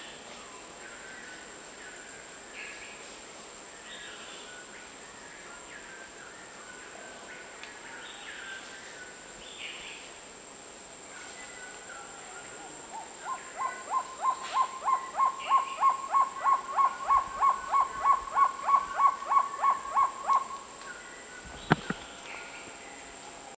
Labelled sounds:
Black-tailed Trogon (Trogon melanurus)
- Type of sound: song